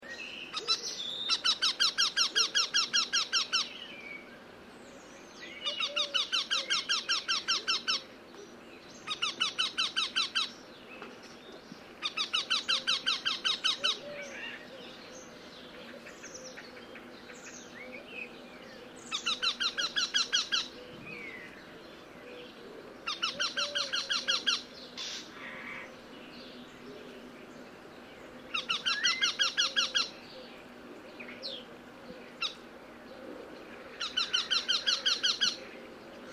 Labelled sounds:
Eurasian Wryneck (Jynx torquilla)
- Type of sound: song
- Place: Embassament d'Utxesa-Secà, Segrià, Catalunya, Spain
- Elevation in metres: 150
- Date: 2020-08-26 10:00